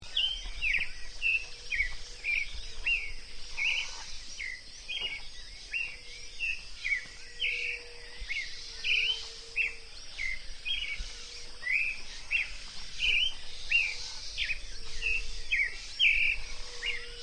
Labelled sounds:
Creamy-bellied Thrush (Turdus amaurochalinus)
- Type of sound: song
- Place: Reserva Ecológica de Guapi Açu (REGUA), RJ, Brazil
- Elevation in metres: 30
- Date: 2011-11-12 05:53
- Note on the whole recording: At the wetland pond near the volunteer dorms and lodge